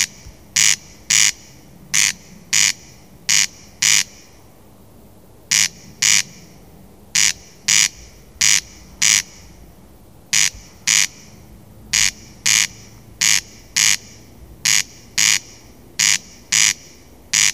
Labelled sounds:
Corn Crake (Crex crex)
- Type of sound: song